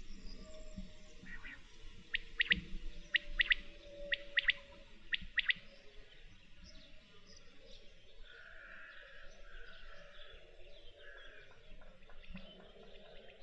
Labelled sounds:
Common Quail (Coturnix coturnix)
- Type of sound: Song